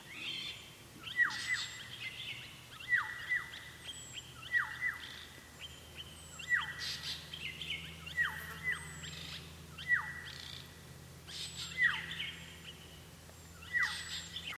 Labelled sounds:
Black-headed Oriole (Oriolus larvatus)
- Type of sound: alarm call
- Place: Amahlathi Local Municipality, Amatole, Eastern Cape, South Africa
- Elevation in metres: 900
- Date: 2015-05-31 08:00